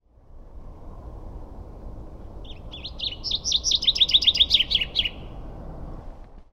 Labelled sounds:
Common Chaffinch (Fringilla coelebs)
- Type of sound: song
- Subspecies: bakeri
- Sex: male
- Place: Llanos de La Pez, Gran Canaria, Spain
- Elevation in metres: 1700
- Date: 2022-12-22 10:00